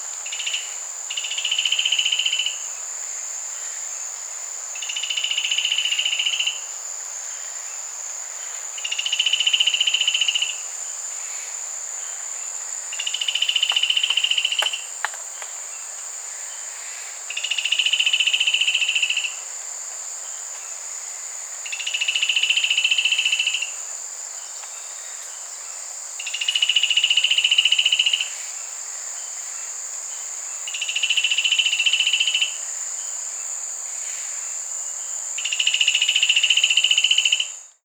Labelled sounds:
Trilling Gnatwren (Ramphocaenus melanurus)
- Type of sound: song
- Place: Sani Lodge, Sucumbíos, Ecuador
- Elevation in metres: 240
- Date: 2019-05-17 09:00